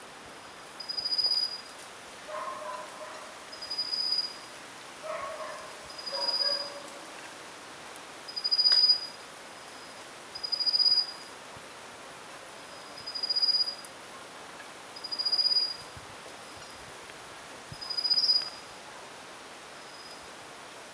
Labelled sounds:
Rufous-faced Warbler (Abroscopus albogularis)
- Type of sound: call, song
- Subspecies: fulvifacies
- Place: Taiwan, Kaohsiung City
- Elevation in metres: 850
- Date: 2020-04-15 10:43